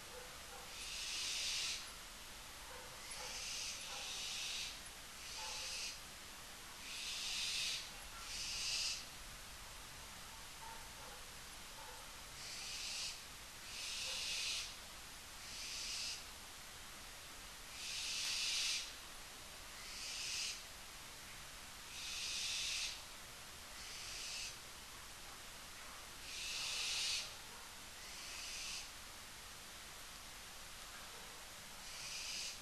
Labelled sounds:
Western Barn Owl (Tyto alba)
- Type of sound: begging call